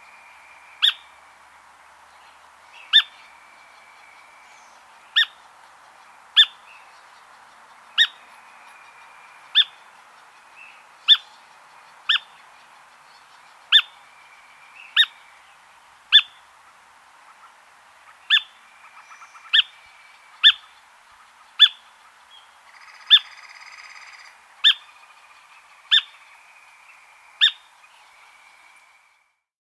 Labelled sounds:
Unicolored Tapaculo (Scytalopus unicolor)
- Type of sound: call